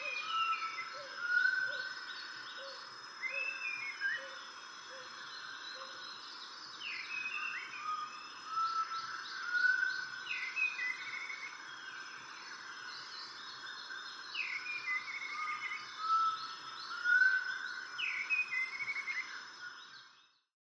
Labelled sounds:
Black Cuckoo (Cuculus clamosus)
- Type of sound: song